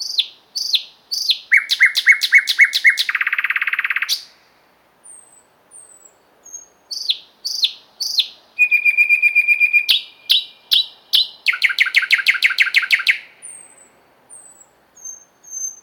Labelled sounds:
Thrush Nightingale (Luscinia luscinia)
- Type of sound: song